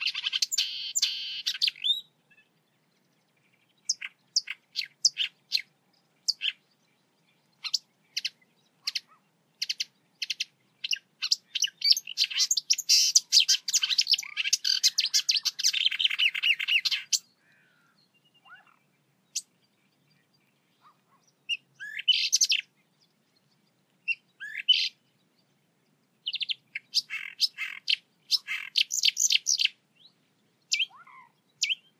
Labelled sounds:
Marsh Warbler (Acrocephalus palustris)
- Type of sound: song